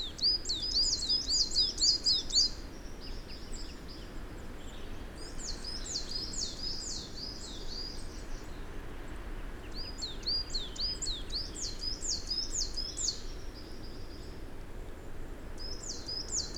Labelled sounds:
Coal Tit (Periparus ater)
- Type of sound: song